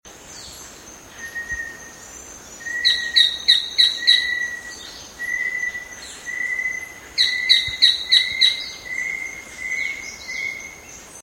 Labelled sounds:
Little Tinamou (Crypturellus soui)
- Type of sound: song
- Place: Burbayar Lodge, Nusagandi, Panama
- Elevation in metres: 400
- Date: 2008-02-26 09:15
- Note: The furnariid is actually a bit more in the foreground